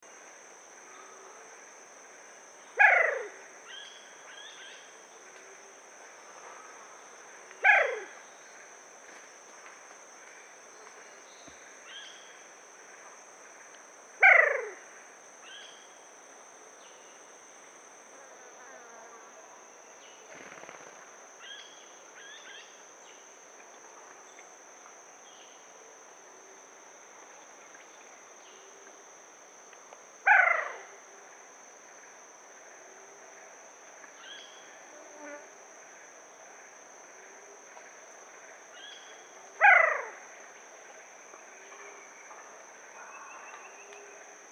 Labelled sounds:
Malayan Banded Pitta (Hydrornis irena)
- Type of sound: song
- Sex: male
- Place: Taman Negara: Merapoh entrance road, Pahang, Malaysia
- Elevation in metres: 180
- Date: 2016-08-26 12:47